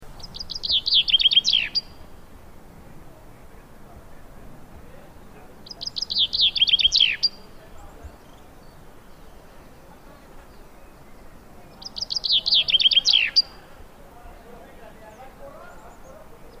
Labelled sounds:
Common Chaffinch (Fringilla coelebs)
- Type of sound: song
- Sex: male
- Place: El Berguedà (near Saldes), Barcelona, Catalunya, Spain
- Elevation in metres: 1600
- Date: 2015-07-05 12:00